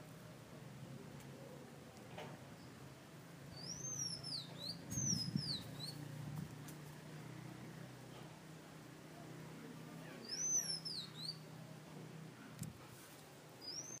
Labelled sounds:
White-eyed Slaty Flycatcher (Melaenornis fischeri)
- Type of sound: imitation, song
- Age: adult
- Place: Arusha Rural, Arusha Region, Tanzania
- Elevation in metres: 1500
- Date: 2020-09-23 17:30